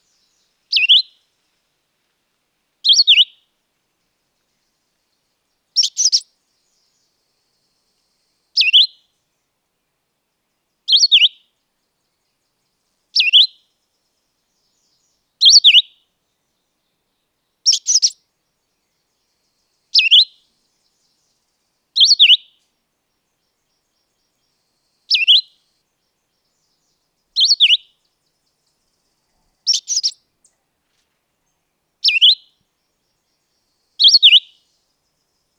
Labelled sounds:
Philadelphia Vireo (Vireo philadelphicus)
- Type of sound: song